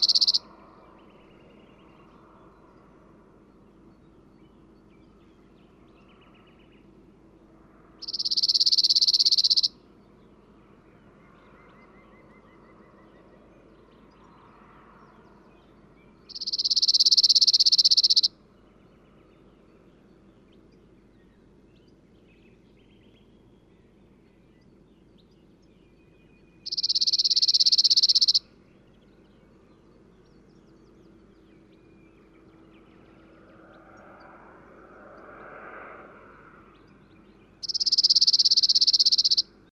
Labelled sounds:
Cirl Bunting (Emberiza cirlus)
- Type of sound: song